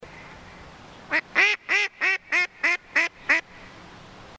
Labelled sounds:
Mallard (Anas platyrhynchos)
- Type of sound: call
- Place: Esparreguera, Catalonia, Spain
- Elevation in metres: 150
- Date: 2009-09-11 13:04
- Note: a female in a group of mallards